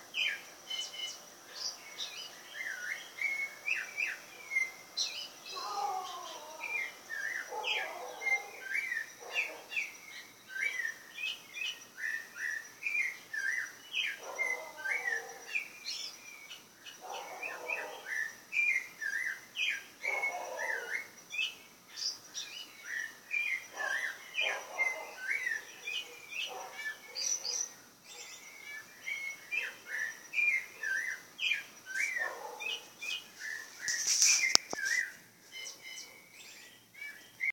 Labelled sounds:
Clay-colored Thrush (Turdus grayi)
- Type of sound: song